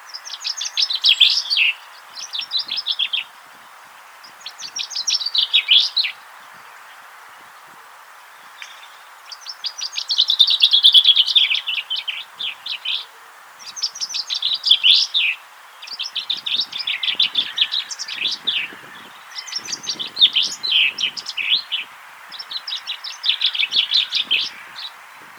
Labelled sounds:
Common Chaffinch (Fringilla coelebs)